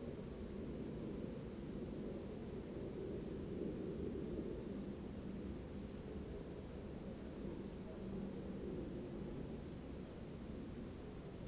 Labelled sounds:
Tawny Owl (Strix aluco)